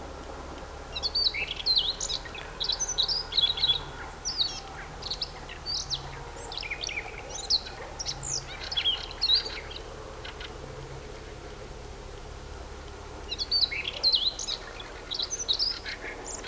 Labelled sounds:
Siberian Rubythroat (Calliope calliope)
- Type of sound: song